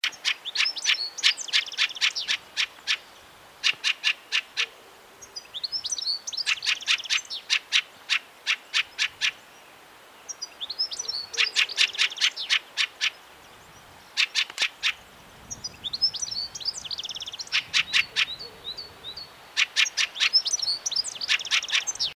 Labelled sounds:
Fieldfare (Turdus pilaris)
- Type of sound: call
- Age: adult
- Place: Way N of "Schwedter Querfahrt" from Lock to Oder, Germany
- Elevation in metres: 0
- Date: 2021-05-16 14:25